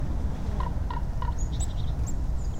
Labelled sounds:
Northern Raven (Corvus corax)
- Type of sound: flight call
- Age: adult
- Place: Rekken, Berkelland, Gelderland, Netherlands
- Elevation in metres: 20
- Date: 2023-10-15 08:30